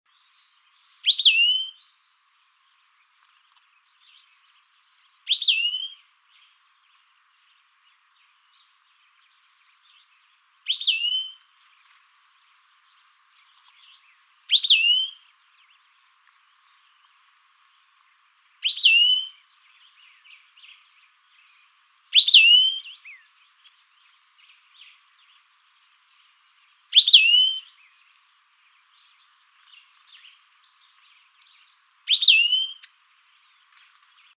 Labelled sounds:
Cuban Vireo (Vireo gundlachii)
- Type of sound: song
- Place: Cayo Coco, Ciego de Avila, Cuba
- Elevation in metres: 5
- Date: 2011-04-10 08:00